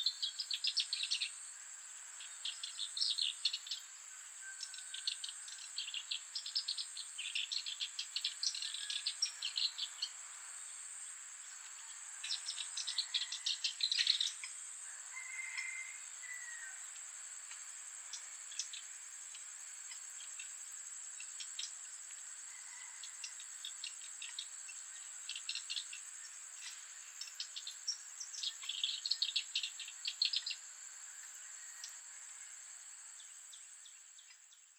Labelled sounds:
Black-browed Reed Warbler (Acrocephalus bistrigiceps)
- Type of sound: song